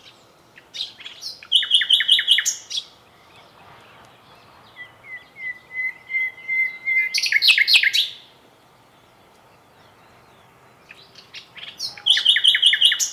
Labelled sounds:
Common Nightingale (Luscinia megarhynchos)
- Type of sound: song